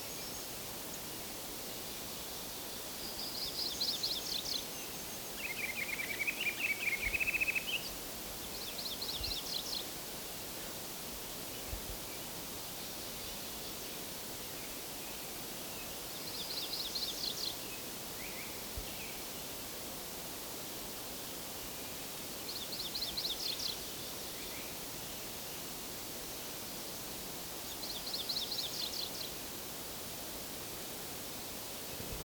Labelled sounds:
MacGillivray's Warbler (Geothlypis tolmiei)
- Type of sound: song